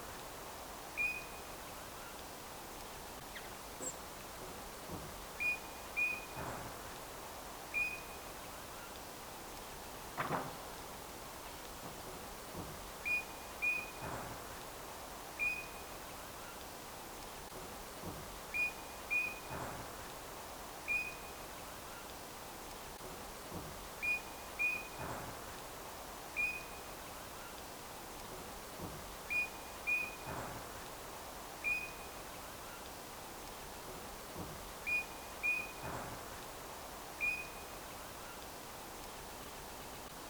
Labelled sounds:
Eurasian Bullfinch (Pyrrhula pyrrhula)
- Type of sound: call